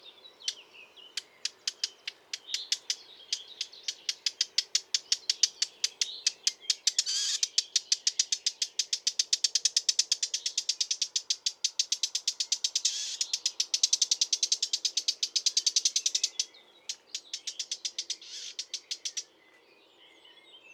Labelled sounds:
Eurasian Blackcap (Sylvia atricapilla)
- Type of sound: alarm call, call
- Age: adult
- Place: Arrondissement de Montbard (near Sainte-Colombe), Côte-d'Or, Bourgogne-Franche-Comté, France
- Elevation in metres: 480
- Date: 2023-05-05 09:30
- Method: in the hand